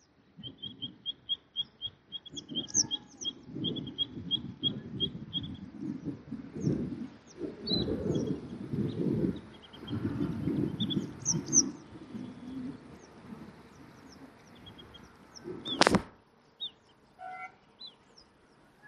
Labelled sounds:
River Tern (Sterna aurantia)
- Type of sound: call